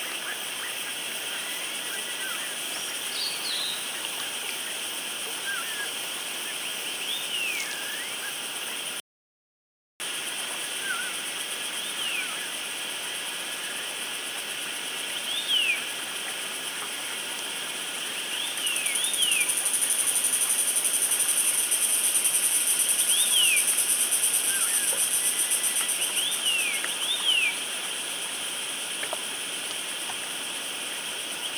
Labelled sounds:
Rusty Laughingthrush (Pterorhinus poecilorhynchus)
- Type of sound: call